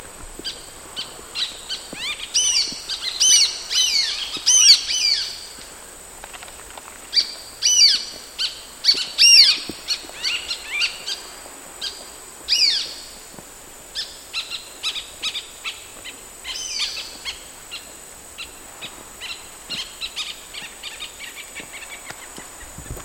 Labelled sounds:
Moustached Treeswift (Hemiprocne mystacea)
- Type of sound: call
- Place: Buli Road, East Halmahera, North Maluku, Indonesia
- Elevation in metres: 550
- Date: 2015-10-01 09:30